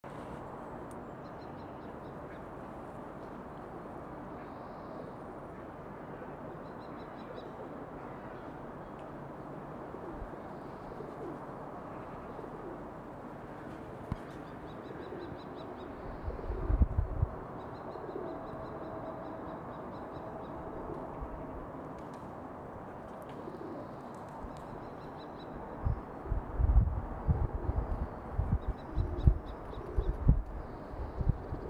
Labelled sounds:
Common Kestrel (Falco tinnunculus)
- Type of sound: flight call
- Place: L'vivs'ka city council (near L'viv), Lviv Oblast, Ukraine
- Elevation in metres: 320
- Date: 2017-07-16 11:00